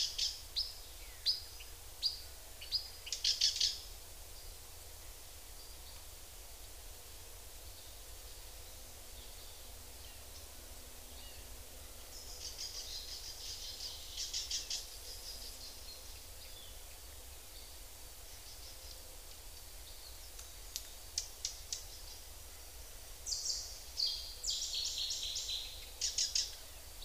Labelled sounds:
Sardinian Warbler (Curruca melanocephala)
- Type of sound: call